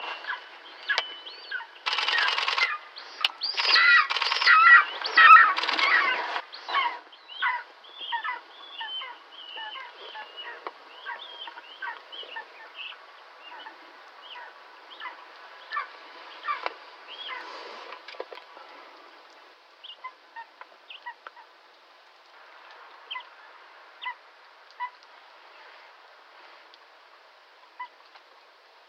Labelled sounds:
Golden Eagle (Aquila chrysaetos)
- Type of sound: call, copulating pair
- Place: Kvaløya, Tromsø, Troms, Norway
- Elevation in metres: 100
- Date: 2019-03-16 07:30